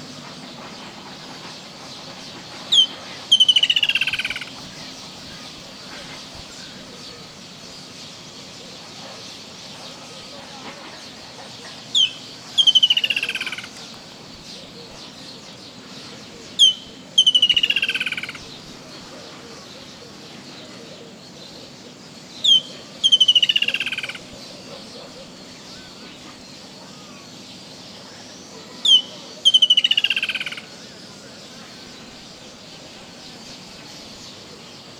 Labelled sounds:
Woodland Kingfisher (Halcyon senegalensis)
- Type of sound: song
- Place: Central Kanyamwa (near MIrogi), Ndhiwa, Homa Bay County, Kenya
- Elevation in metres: 1400
- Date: 2023-05-30 07:00